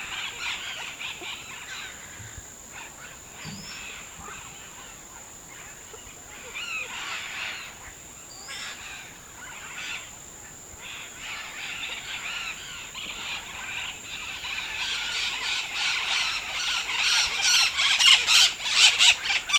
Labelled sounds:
Blue-crowned Parakeet (Thectocercus acuticaudatus)
- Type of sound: song